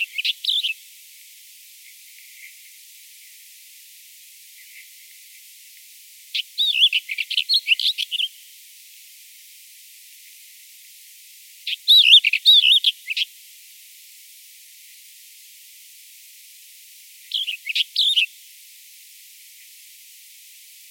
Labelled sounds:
Black Wheatear (Oenanthe leucura)
- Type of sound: song